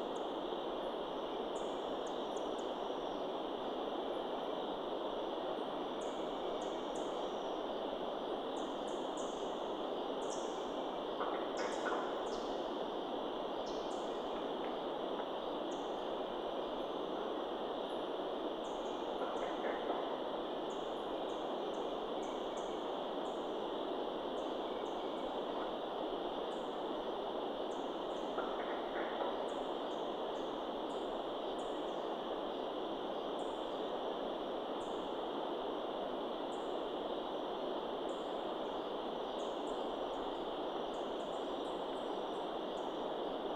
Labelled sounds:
Usambara Eagle-Owl (Bubo vosseleri)
- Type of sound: song